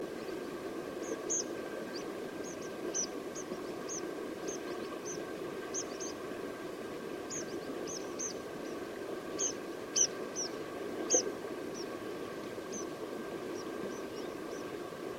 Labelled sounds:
Tree Pipit (Anthus trivialis)
- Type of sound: call
- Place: Landsort, Sweden
- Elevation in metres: 15
- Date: 2012-08-28
- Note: Calls from diurnally migrating birds early morning